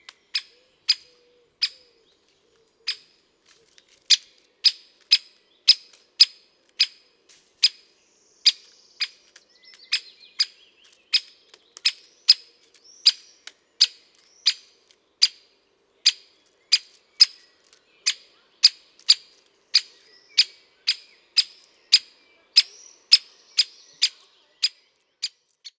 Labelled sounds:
Great Spotted Woodpecker (Dendrocopos major)
- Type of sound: call